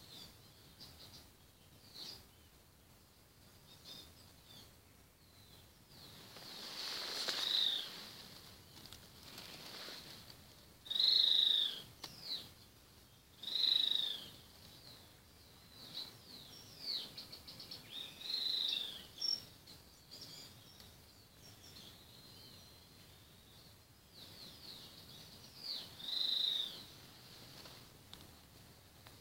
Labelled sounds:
Perija Tapaculo (Scytalopus perijanus)
- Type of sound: call